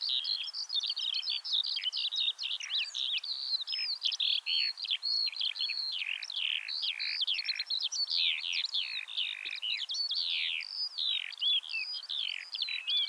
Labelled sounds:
Eurasian Skylark (Alauda arvensis)